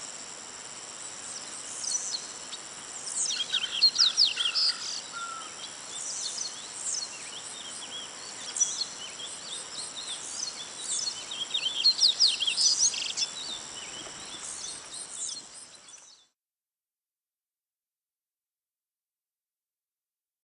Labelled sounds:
Yellow-bellied Seedeater (Sporophila nigricollis)
- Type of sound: song